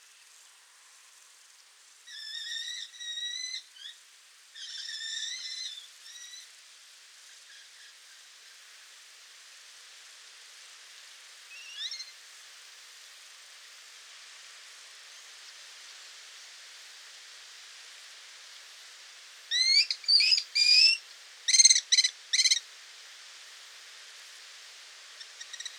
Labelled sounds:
Red-footed Falcon (Falco vespertinus)